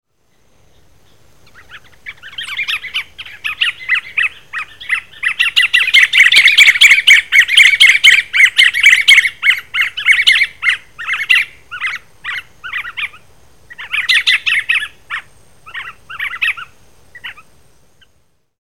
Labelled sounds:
White-fronted Nunbird (Monasa morphoeus)
- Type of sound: duet
- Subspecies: peruana
- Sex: female, male
- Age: adult
- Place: Manacapuru, Amazonas, Brazil
- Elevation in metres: 40
- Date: 2021-05-23 09:35
- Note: A couple in the interior of tall campinarana forest at the beggining of the trail